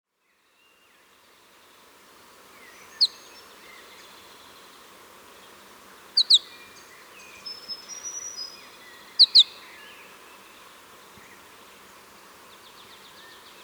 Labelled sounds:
New Holland Honeyeater (Phylidonyris novaehollandiae)
- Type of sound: call
- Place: Forth, Devonport City Council, Tasmania, Australia
- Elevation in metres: 50
- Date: 2019-10-22 09:00